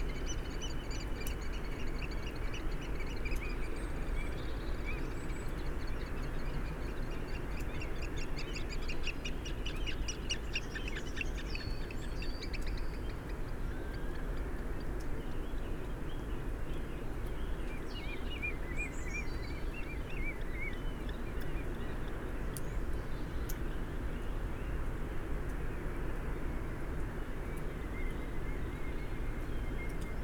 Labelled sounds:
Eurasian Oystercatcher (Haematopus ostralegus)
- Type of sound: call